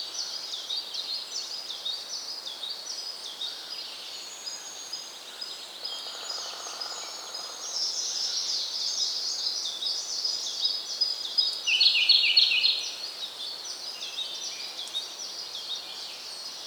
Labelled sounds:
Common Chiffchaff (Phylloscopus collybita)
- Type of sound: song